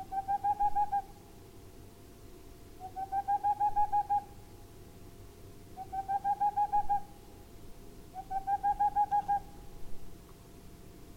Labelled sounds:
Boreal Owl (Aegolius funereus)
- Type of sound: song